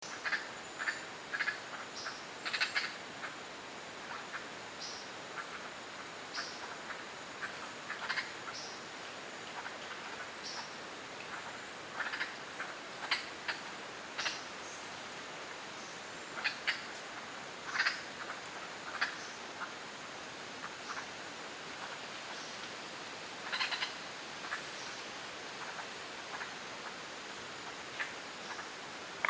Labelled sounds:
Lettered Aracari (Pteroglossus inscriptus)
- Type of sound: song
- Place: Porto Estrela, Mato Grosso, Brazil
- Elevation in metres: 270
- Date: 2017-02-11 16:30